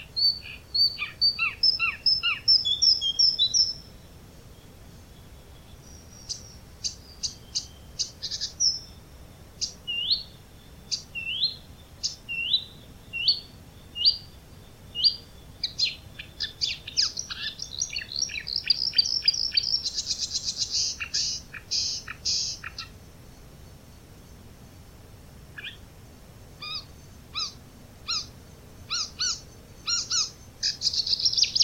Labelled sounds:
Marsh Warbler (Acrocephalus palustris)
- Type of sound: song